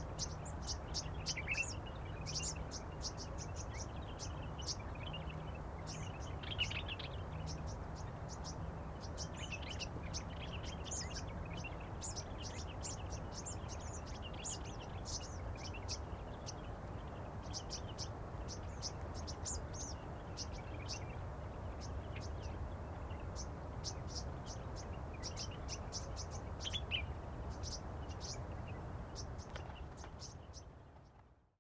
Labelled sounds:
Purple Sunbird (Cinnyris asiaticus)
- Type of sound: call